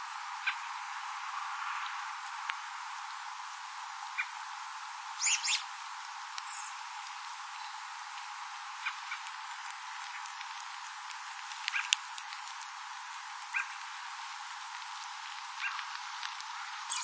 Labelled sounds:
American Robin (Turdus migratorius)
- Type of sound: Song